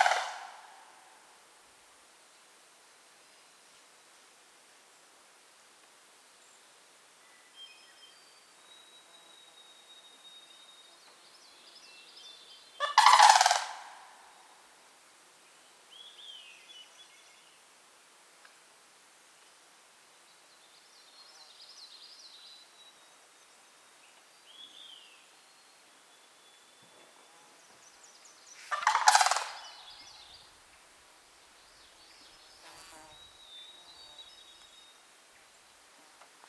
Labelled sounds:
Sandhill Crane (Antigone canadensis)
- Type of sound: call